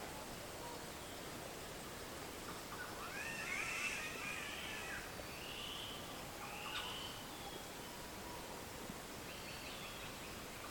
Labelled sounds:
Black-eared Catbird (Ailuroedus melanotis)
- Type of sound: call
- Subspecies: joanae
- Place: Iron Range National Park (near Lockhart), Queensland, Australia
- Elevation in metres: 40
- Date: 2021-01-06 07:30
- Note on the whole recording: The catbirds were unusually vocal this time, some trips you barely hear them but we heard them at 3 sites, and I actually saw 5 birds on one day, amazing as they are very hard to see like the New Guinea relatives, what I labelled a Double Black Diamond bird to borrow a ski-ing metaphor